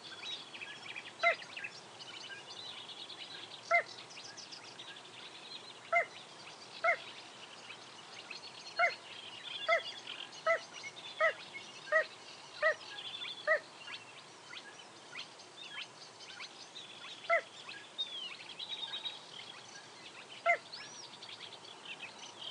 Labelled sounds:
Little Crake (Zapornia parva)
- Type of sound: song